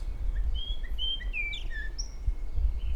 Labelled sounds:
Banded Wren (Thryophilus pleurostictus)
- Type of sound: song
- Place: Santa Rosa National Park, Guanacaste, Costa Rica
- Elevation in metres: 300
- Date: 2005-05-05